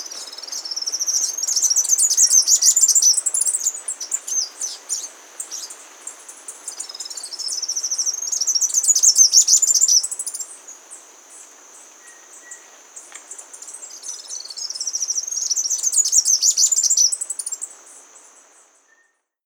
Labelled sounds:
Three-striped Warbler (Basileuterus tristriatus)
- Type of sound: song
- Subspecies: daedalus
- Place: Septimo Paraiso, Mindo, Pichincha, Ecuador
- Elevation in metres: 1400
- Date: 2017-09-22 10:30